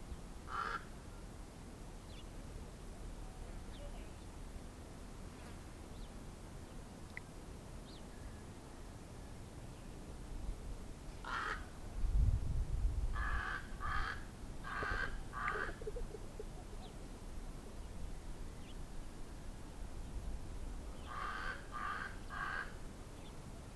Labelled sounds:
Brown-necked Raven (Corvus ruficollis)